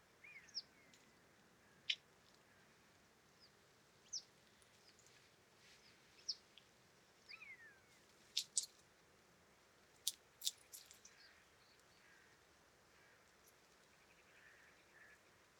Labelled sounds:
Sedge Warbler (Acrocephalus schoenobaenus)